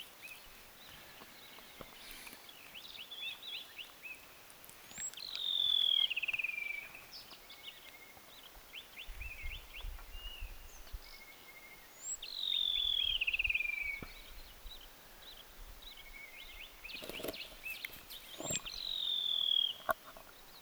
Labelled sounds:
African Rock Pipit (Anthus crenatus)
- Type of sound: song